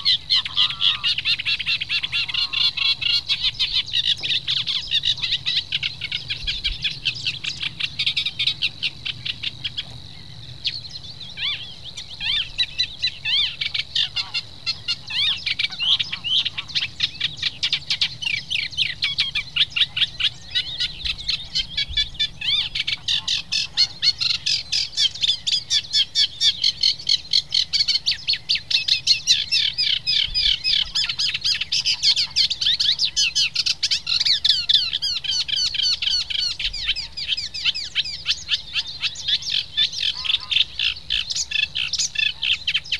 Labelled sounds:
Eurasian Reed Warbler (Acrocephalus scirpaceus)
- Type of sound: song